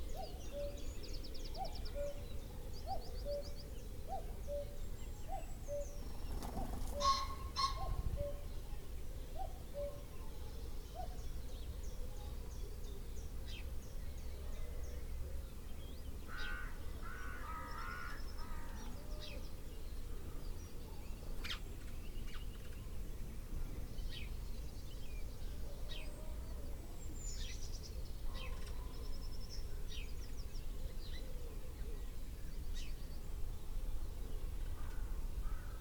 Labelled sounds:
Common Cuckoo (Cuculus canorus)
- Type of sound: call